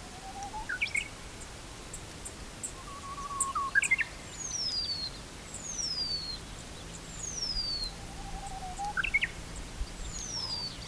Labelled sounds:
Chinese Penduline Tit (Remiz consobrinus)